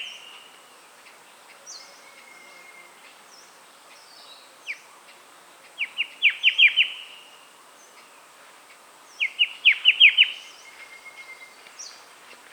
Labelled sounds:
Blyth's Shrike-babbler (Pteruthius aeralatus)
- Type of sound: song